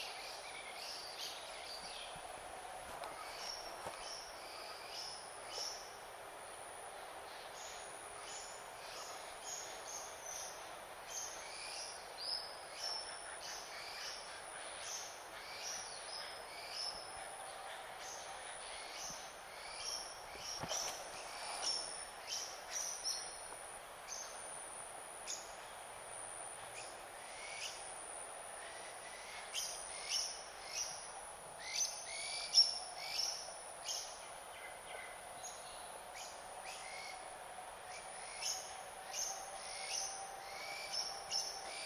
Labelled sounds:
Rufous Babbler (Argya subrufa)
- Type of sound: call